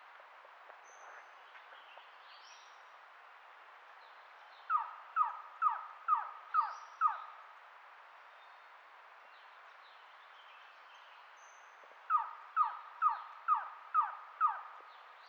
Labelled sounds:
Mountain Trogon (Trogon mexicanus)
- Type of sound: song